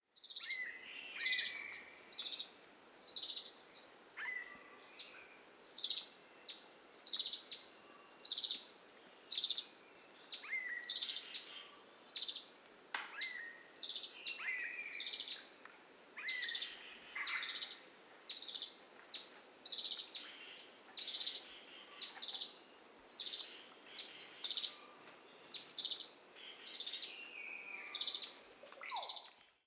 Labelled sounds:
Mountain Wren (Troglodytes solstitialis)
- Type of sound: call
- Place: Cabañas San Isidro, Cosanga, Napo, Ecuador
- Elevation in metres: 2100
- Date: 2015-02-25 07:30
- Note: Same bird as XC217949. Sennheiser ME66 +FEL 3.5 MX + Sony M10; high-pass filter (1000Hz, 6dB)